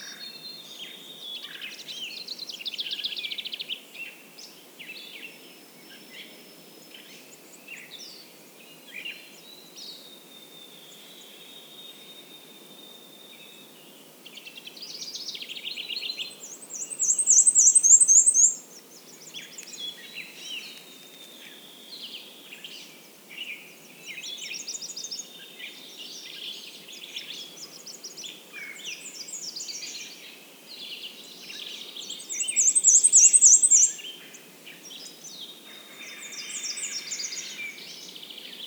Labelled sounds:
Black-and-white Warbler (Mniotilta varia)